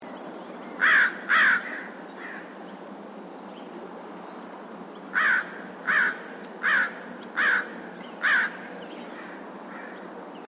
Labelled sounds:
American Crow (Corvus brachyrhynchos)
- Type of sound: call
- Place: Altadena residence, Los Angeles Cty., California, United States
- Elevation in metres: 460
- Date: 2012-06-29 06:28